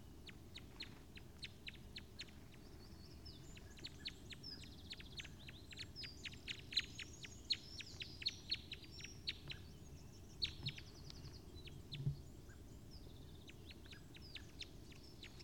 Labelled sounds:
Red Crossbill (Loxia curvirostra)